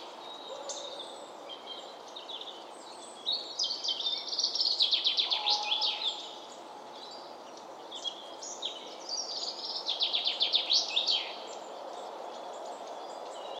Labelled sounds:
Common Chaffinch (Fringilla coelebs)